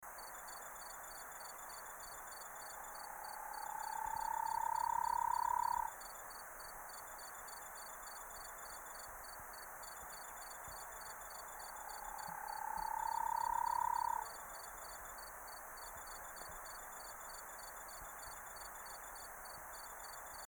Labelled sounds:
White-breasted Tapaculo (Eleoscytalopus indigoticus)
- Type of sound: song
- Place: Agrião, Parque Nacional da Serra do Itajaí, Presidente Nereu, Santa Catarina, Brazil
- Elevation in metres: 600
- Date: 2009-08-12